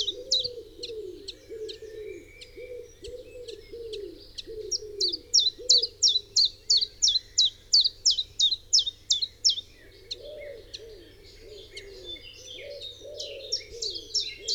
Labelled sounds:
Common Chiffchaff (Phylloscopus collybita)
- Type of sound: song